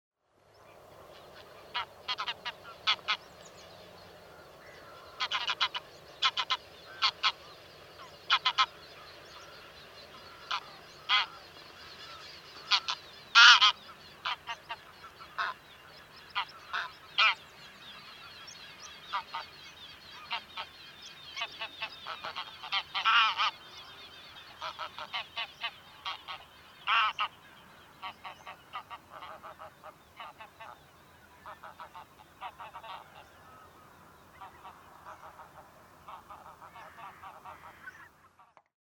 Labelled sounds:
Greylag Goose (Anser anser)
- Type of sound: call, flight call
- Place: Saeftinghe, Zeeland, Netherlands
- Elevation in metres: 0
- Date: 2020-11-23 10:30
- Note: Calls and wingnoise